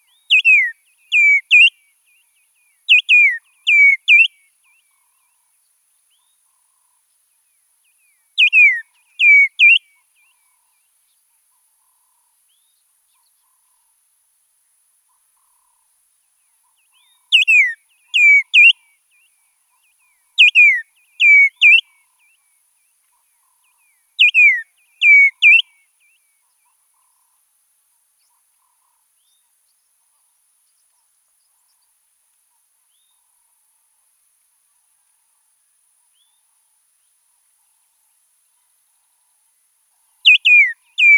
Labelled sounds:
African Emerald Cuckoo (Chrysococcyx cupreus)
- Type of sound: song